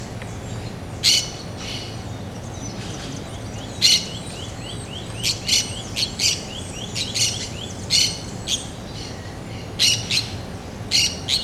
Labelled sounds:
Tui Parakeet (Brotogeris sanctithomae)
- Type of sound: song
- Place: Ponta Negra, Manaus, Amazonas State, Brazil
- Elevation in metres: 14